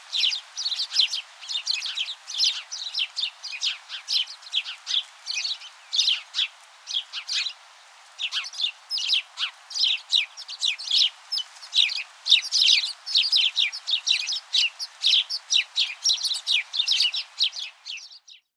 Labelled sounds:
Spanish Sparrow (Passer hispaniolensis)
- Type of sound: call
- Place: Quartu Sant'Elena, Provincia di Cagliari, Sardegna, Italy
- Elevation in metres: 10
- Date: 2017-05-08 07:30